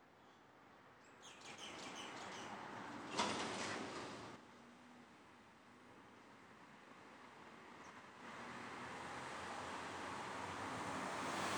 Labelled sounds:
Common Myna (Acridotheres tristis)
- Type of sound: song